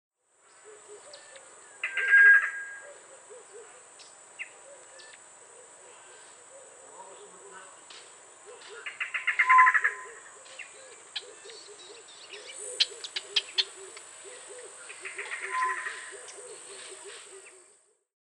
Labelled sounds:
Swamp Boubou (Laniarius bicolor)
- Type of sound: song
- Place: Okavango river area, Rundu, Namibia
- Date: 2016-11-17 8:00